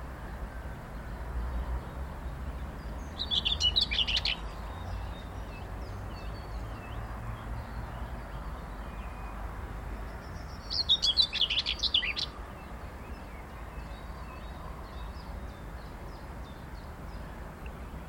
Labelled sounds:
Common Whitethroat (Curruca communis)
- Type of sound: song